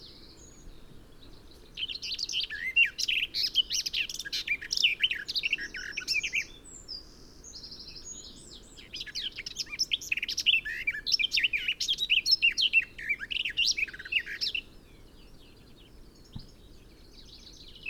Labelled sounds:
Garden Warbler (Sylvia borin)
- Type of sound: song
- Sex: male
- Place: Ryedale District (near Helperthorpe), North Yorkshire, England, United Kingdom
- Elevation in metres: 80
- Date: 2013-06-01 06:10
- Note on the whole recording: Garden warbler song soundscape ... not filtered ... parabolic